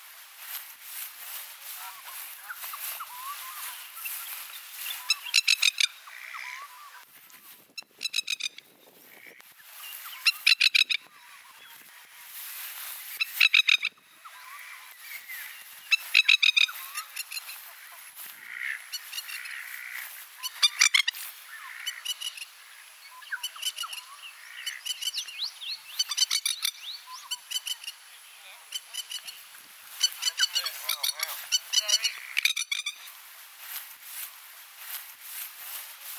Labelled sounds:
Masked Lapwing (Vanellus miles)
- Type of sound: call
- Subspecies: miles
- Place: Pacific Adventist University sewage ponds, National Capital Province, Papua New Guinea
- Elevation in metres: 40
- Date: 2019-09-05 15:30
- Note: Calls from individual close to its nest, probably alarm call